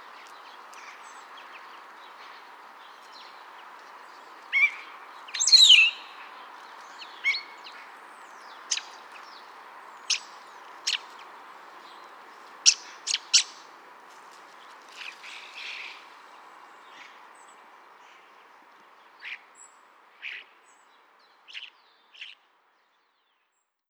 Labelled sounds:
Common Starling (Sturnus vulgaris)